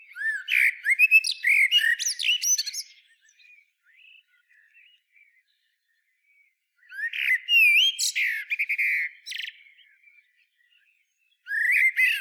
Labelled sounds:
Common Blackbird (Turdus merula)
- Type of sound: song